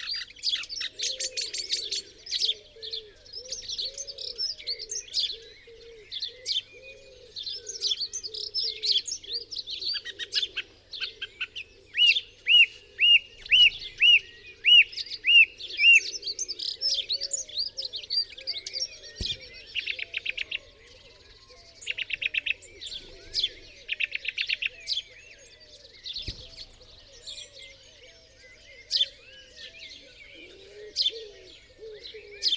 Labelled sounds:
Song Thrush (Turdus philomelos)
- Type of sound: song